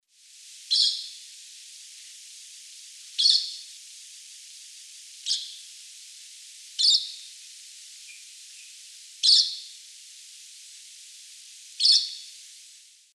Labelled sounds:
Rusty-faced Parrot (Hapalopsittaca amazonina)
- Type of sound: call
- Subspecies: velezi
- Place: Filo de Cholo (Finca La Rivera), Roncesvalles, Tolima, Colombia
- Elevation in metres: 2885
- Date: 2000-01-06